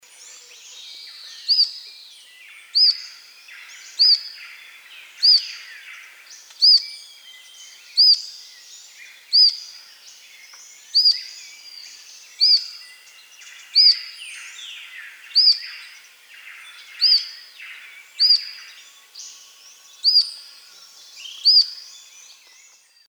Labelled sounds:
Rough-legged Tyrannulet (Phyllomyias burmeisteri)
- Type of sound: call
- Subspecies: burmeisteri
- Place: Brazil Boa Nova, BA - wet forest, Brazil
- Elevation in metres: 825
- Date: 2001-11-07 07:26